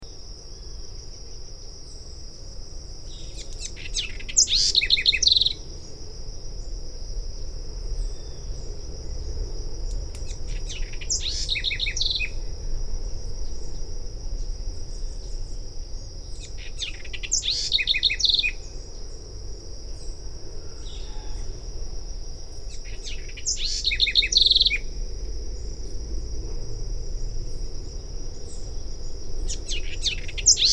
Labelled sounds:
House Wren (Troglodytes aedon)
- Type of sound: song
- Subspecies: musculus
- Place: Margem do Rio Sesmarias, Bairro Ipiranga, Resende, Rio de Janeiro, Brazil
- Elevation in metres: 400
- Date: 2019-04-01 06:30